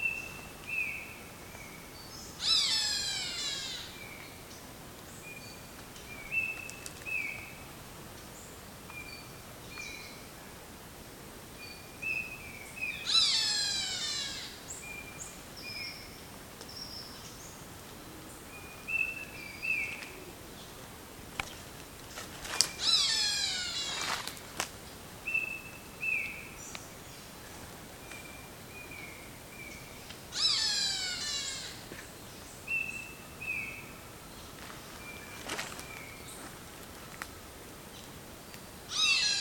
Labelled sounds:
Slender-billed Kite (Helicolestes hamatus)
- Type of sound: reclamo?